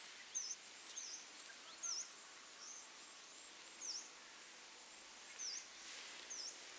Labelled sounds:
Yellow-browed Warbler (Phylloscopus inornatus)
- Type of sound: call, short call
- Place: Ouessant, Finistère, Bretagne, France
- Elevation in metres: 30
- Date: 2021-11-10 09:30